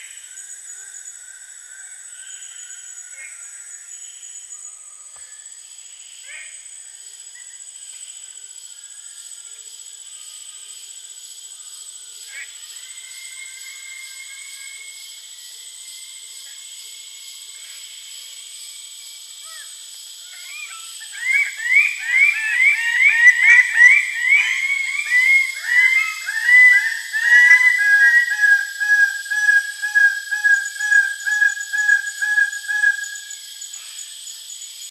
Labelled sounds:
Greater Bird-of-paradise (Paradisaea apoda)
- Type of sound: call